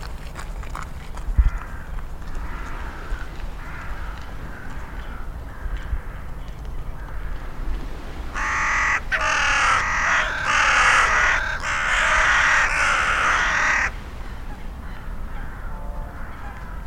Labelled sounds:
Carrion Crow (Corvus corone)
- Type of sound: call